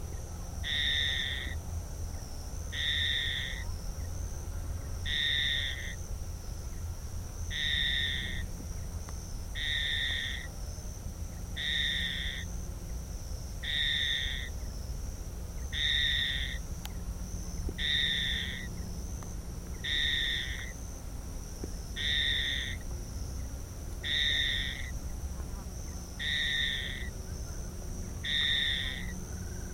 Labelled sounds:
Ocellated Crake (Micropygia schomburgkii)
- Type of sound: song
- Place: Moju, Para, Brazil
- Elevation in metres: 10
- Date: 2013-09-11 08:00
- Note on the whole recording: First state record, in isolated campina enclave